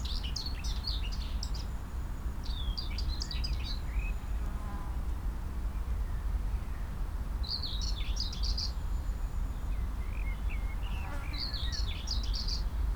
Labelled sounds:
Common Whitethroat (Curruca communis)
- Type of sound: song